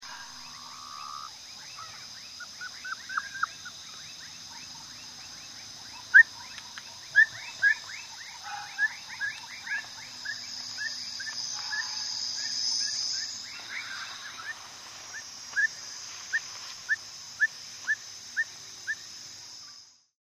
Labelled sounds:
Least Nighthawk (Chordeiles pusillus)
- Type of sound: call
- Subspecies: esmeraldae
- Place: Sabanitas, Inirida, Guainia, Colombia
- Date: 2021-11-22 18:30